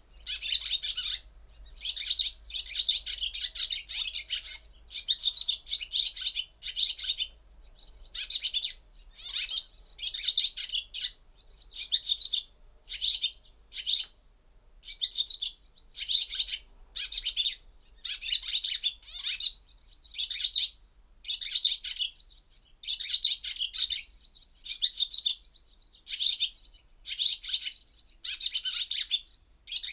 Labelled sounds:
Barn Swallow (Hirundo rustica)
- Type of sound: song